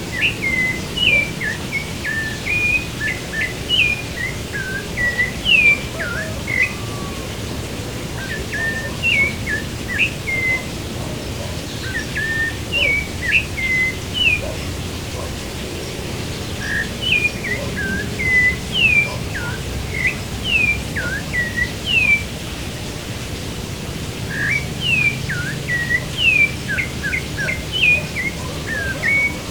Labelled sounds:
Rufous-bellied Thrush (Turdus rufiventris)
- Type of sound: song